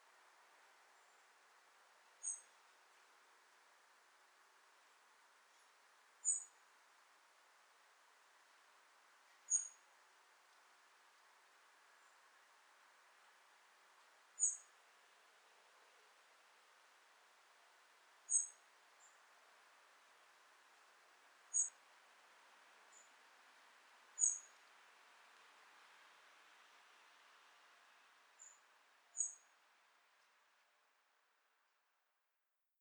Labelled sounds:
European Robin (Erithacus rubecula)
- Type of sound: call